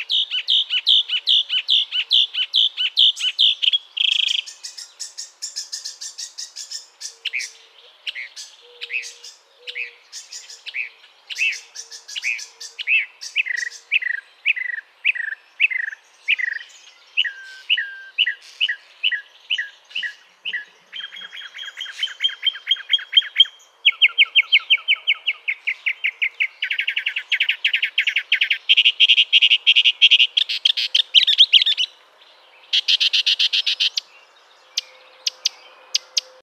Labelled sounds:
Northern Mockingbird (Mimus polyglottos)
- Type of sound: song